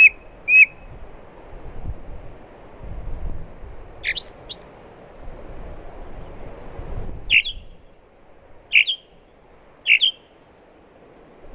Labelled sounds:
Ring Ouzel (Turdus torquatus)
- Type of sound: song